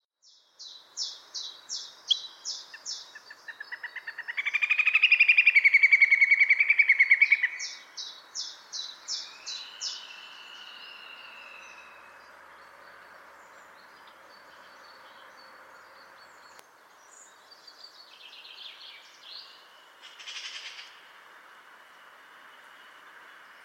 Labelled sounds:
Little Grebe (Tachybaptus ruficollis)
- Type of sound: song
- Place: Geel, Antwerpen, Vlaanderen, Belgium
- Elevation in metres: 20
- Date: 2021-03-08 12:05
- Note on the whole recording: Cutted out the longer intervals